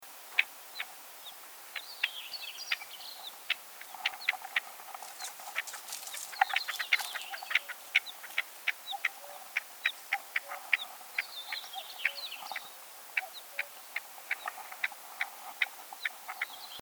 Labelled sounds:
Daurian Partridge (Perdix dauurica)
- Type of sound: call
- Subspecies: dauurica
- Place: Khustain Nuruu National Park, Argalant, Töv, Mongolia
- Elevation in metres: 1600
- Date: 2017-06-05 05:01